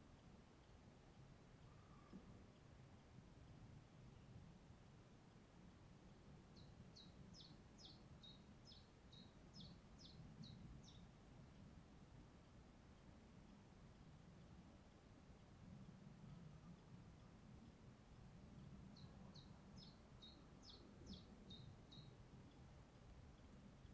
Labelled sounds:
Common Chiffchaff (Phylloscopus collybita)